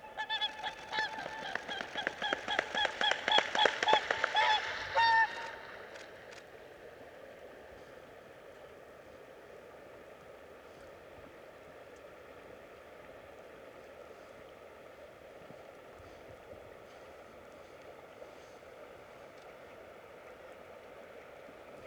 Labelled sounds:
Whooper Swan (Cygnus cygnus)